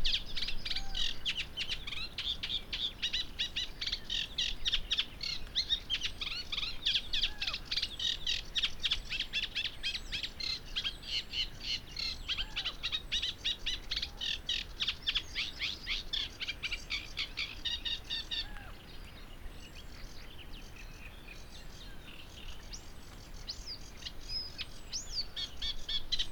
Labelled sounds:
Eurasian Reed Warbler (Acrocephalus scirpaceus)
- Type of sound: song